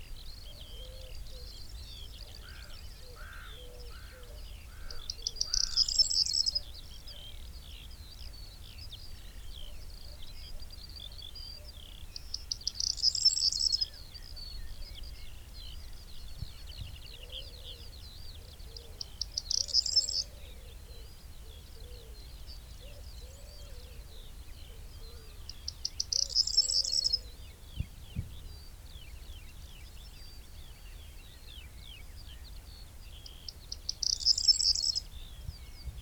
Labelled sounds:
Corn Bunting (Emberiza calandra)
- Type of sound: song